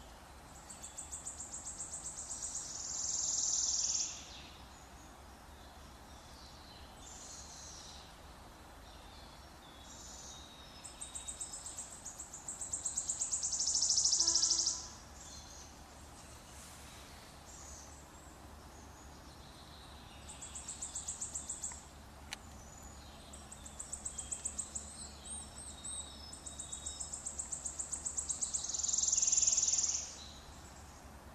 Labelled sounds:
Wood Warbler (Phylloscopus sibilatrix)